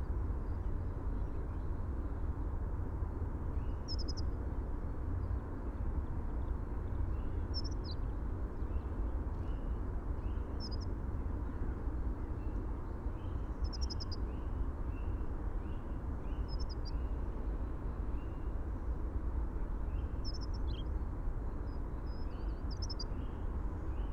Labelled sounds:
Dunnock (Prunella modularis)